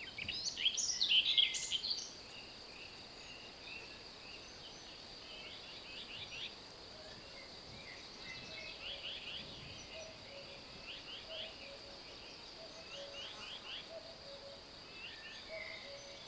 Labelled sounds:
Common Whitethroat (Curruca communis)